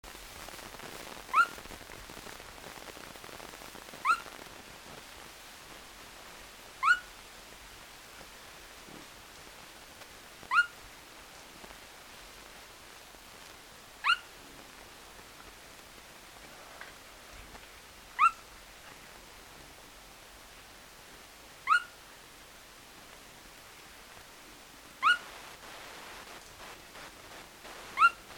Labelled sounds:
Blackish Tapaculo (Scytalopus latrans)
- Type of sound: call
- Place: Reserva Yanacocha, Volcan Pichincha, Pichincha, Ecuador
- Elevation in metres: 3500
- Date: 2017-01-19 11:30
- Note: Natural recording. Female calling from ground under bamboo, two meters away. Well seen. ID by voice